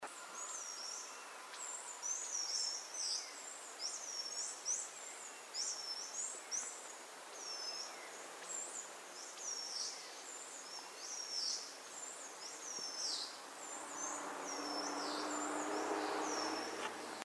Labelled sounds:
Hooded Mountain Tanager (Buthraupis montana)
- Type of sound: flight song
- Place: SE Maldonado, Carchi, Ecuador
- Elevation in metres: 2200
- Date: 1997-08-01 18:30